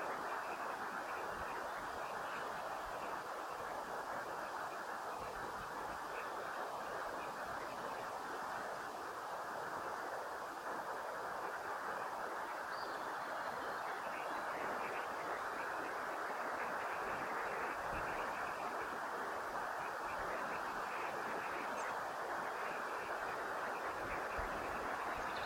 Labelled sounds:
Semicollared Flycatcher (Ficedula semitorquata)
- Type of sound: song